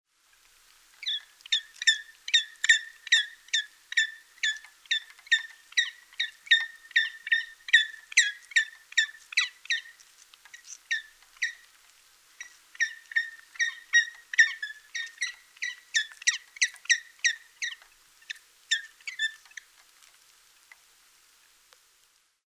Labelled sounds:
Grey-headed Woodpecker (Picus canus)
- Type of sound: alarm call
- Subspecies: canus
- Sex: male
- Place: Gmina Stary Brus (near Kołacze), Powiat włodawski, Lubelskie, Poland
- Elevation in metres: 160
- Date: 2016-02-28 15:00